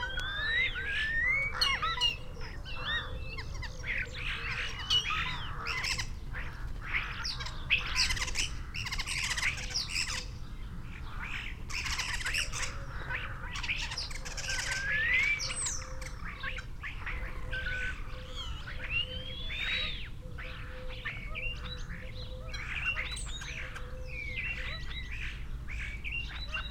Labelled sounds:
Common Starling (Sturnus vulgaris)